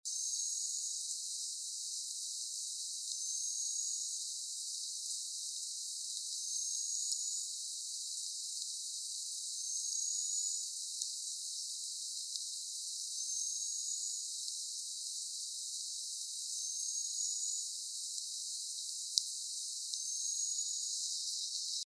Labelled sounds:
Black-streaked Puffbird (Malacoptila fulvogularis)
- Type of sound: song
- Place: Pendiente de la Malacoptila - Florencia, Caqueta, Colombia
- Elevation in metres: 1600
- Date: 2021-10-22 16:30